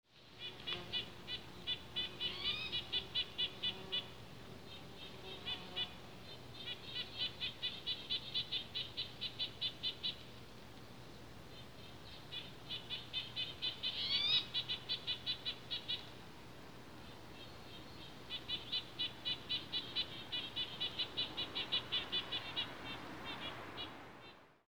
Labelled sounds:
Red-breasted Nuthatch (Sitta canadensis)
- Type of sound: call
- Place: Saanichton, British Columbia, Canada
- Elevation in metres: 60
- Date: 2019-07-13 14:30